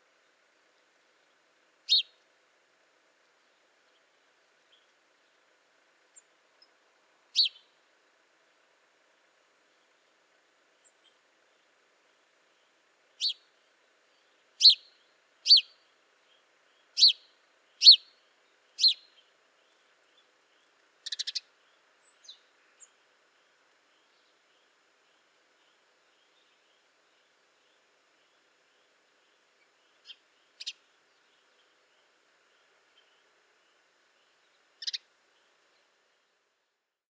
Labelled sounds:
House Sparrow (Passer domesticus)
- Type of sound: call